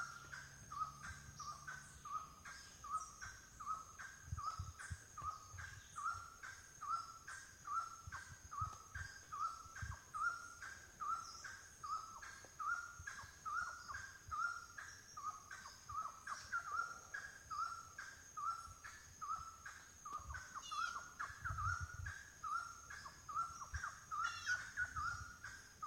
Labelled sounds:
Brown Wood Rail (Aramides wolfi)